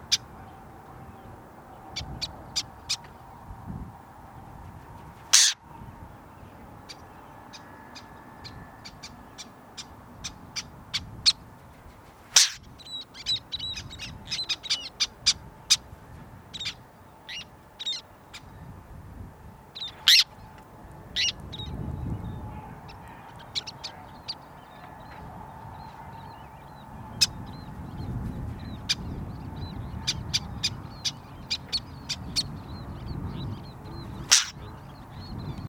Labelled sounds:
Least Tern (Sternula antillarum)